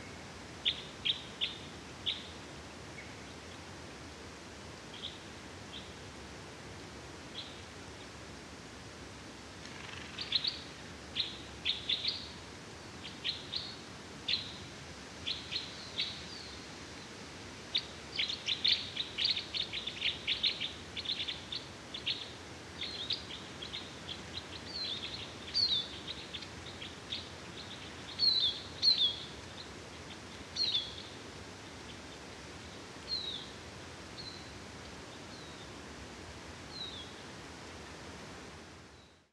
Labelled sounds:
Red Crossbill (Loxia curvirostra)
- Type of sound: flight call